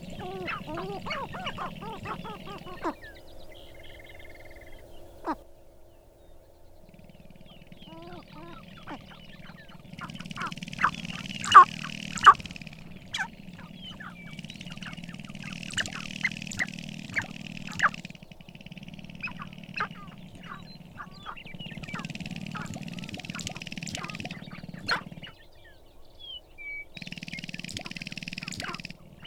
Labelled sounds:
Sharp-tailed Grouse (Tympanuchus phasianellus)